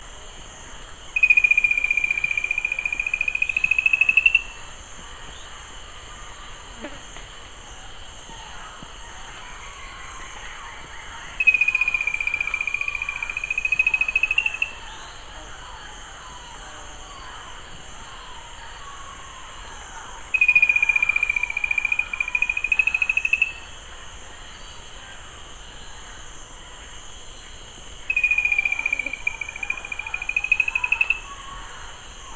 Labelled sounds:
Rufous-capped Antthrush (Formicarius colma)
- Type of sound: song
- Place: Lower Rio Caura area, Bolivar, Venezuela
- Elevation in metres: 50
- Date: 1997-03-25 18:00
- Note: ID certainty 100%. (Archiv. tape 55 side A track 3 seq. A)